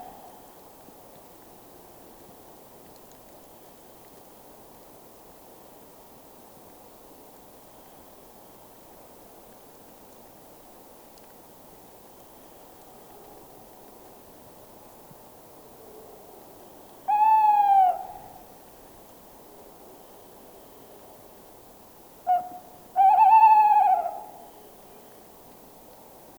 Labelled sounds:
Tawny Owl (Strix aluco)
- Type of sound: call